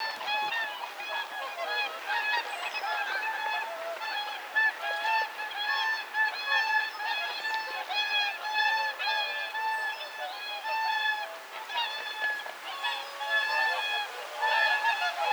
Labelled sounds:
Whooper Swan (Cygnus cygnus)
- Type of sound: call, duet
- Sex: female, male
- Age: adult, juvenile
- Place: Stauwurzel O Apfeldorf, Landsberg am Lech, Oberbayern, Bayern, Germany
- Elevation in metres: 650
- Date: 2022-12-26 11:59
- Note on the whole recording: 104 Whooper Swans, gathered here as winterguests, are on this morning very active in calling. Even when I leaved, climbing up the embankment, their voices floated together in a big concert. At the end wind arises, covering the beautifull songs and announcing the close change in weather